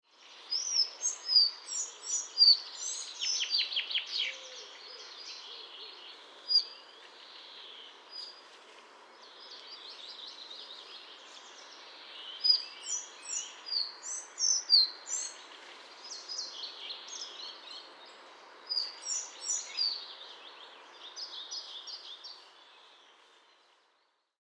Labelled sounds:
Collared Flycatcher (Ficedula albicollis)
- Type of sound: call, song
- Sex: male
- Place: Hjo stadspark Hjo, Västra Götalands län, Sweden
- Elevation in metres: 100
- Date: 2019-05-13 05:54